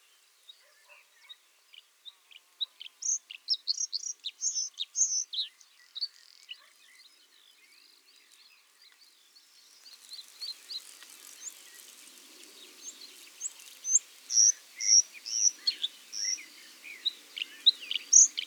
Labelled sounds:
Bluethroat (Luscinia svecica)
- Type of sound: song
- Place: Les Fosses, Deux-Sèvres, Nouvelle-Aquitaine, France
- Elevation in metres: 60
- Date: 2019-05-05 09:00